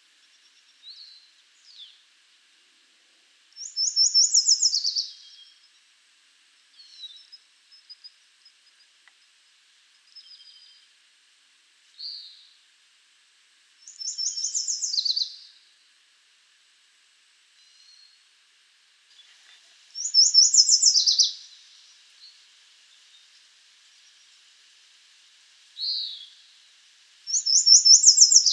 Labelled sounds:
American Yellow Warbler (Setophaga aestiva)
- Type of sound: song